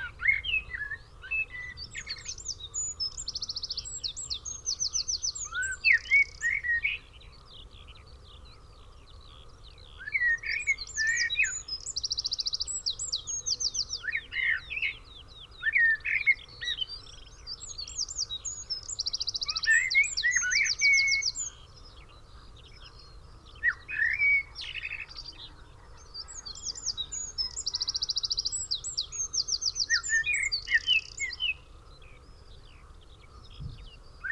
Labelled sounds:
Common Blackbird (Turdus merula)
- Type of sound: song